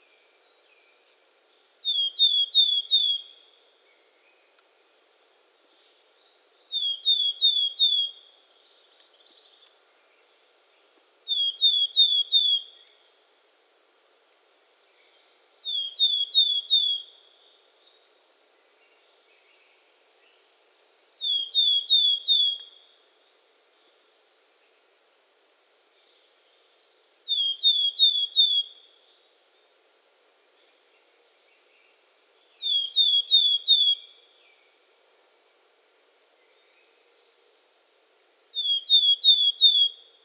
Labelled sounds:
Willow Tit (Poecile montanus)
- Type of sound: song